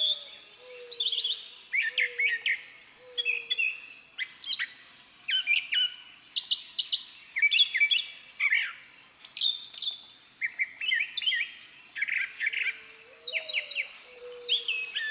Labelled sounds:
Brown Thrasher (Toxostoma rufum)
- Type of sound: song